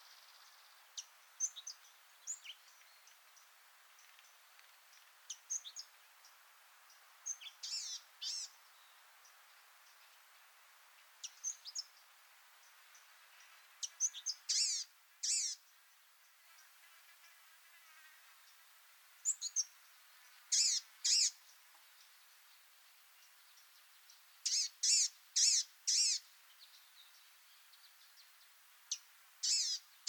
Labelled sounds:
Blue-grey Gnatcatcher (Polioptila caerulea)
- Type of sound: song